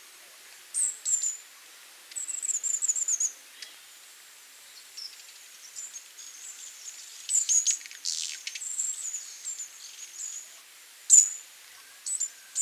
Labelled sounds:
Green-backed Firecrown (Sephanoides sephaniodes)
- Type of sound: call